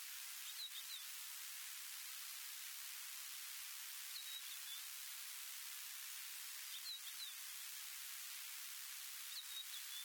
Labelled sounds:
Pine Grosbeak (Pinicola enucleator)
- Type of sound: call
- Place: Utsjoki, Lapland, Finland
- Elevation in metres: 80
- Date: 2023-03-21 10:53